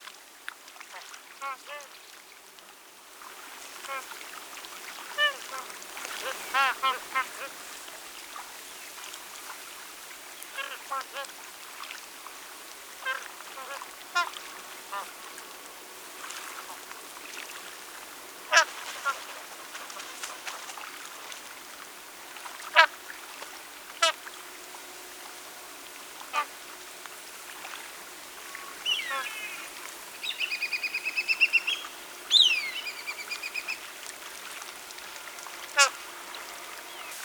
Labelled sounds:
Magpie Goose (Anseranas semipalmata)
- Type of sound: song
- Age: adult
- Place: Saint Lawrence, Isaac Regional, Queensland, Australia
- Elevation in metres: 0
- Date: 2019-12-17 06:00
- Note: A small flock on a shallow pond